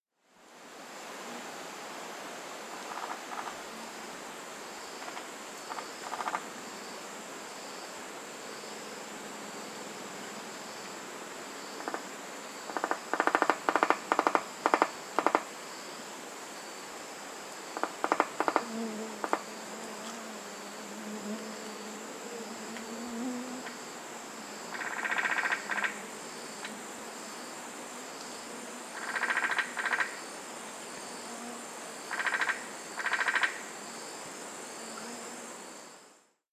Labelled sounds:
Rufous-breasted Piculet (Picumnus rufiventris)
- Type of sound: ID certainty 100%. (Archiv. tape 543 side A track 177 seq. A)
- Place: Amazon Manu Lodge, Madre de Dios, Peru
- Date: 2009-07-23 10:00
- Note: ID certainty 100%. (Archiv. tape 543 side A track 177 seq. A)